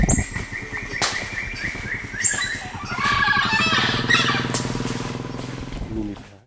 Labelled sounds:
Buff-throated Woodcreeper (Xiphorhynchus guttatus)
- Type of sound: song
- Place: Rio Grande forest reserve, Bolívar, Venezuela
- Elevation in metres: 160
- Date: 2015-02-07 09:30